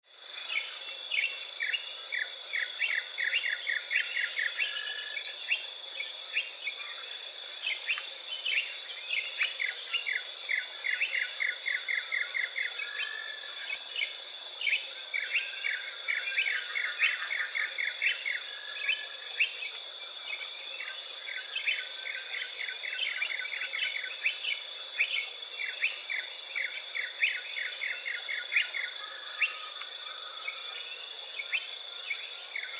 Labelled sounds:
White-winged Swamp Warbler (Bradypterus carpalis)
- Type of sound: song
- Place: Bigodi Swamp, southeast of Kibale NP, Bunyoro, Uganda
- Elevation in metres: 1200
- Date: 2015-03-06 06:05
- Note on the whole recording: Two individuals vocalizing. Habitat: swamp, secondary evergreen forest, garden, field